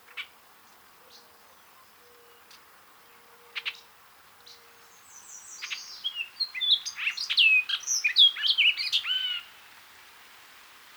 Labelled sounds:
Orchard Oriole (Icterus spurius)